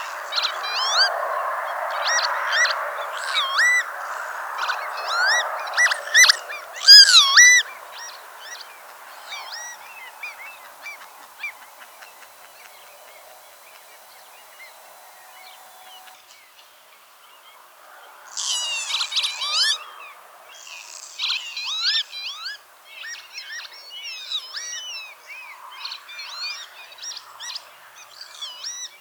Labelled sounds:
Northern Lapwing (Vanellus vanellus)